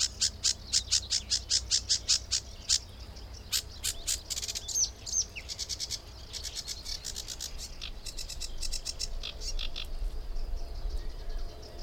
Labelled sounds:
Sedge Warbler (Acrocephalus schoenobaenus)
- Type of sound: song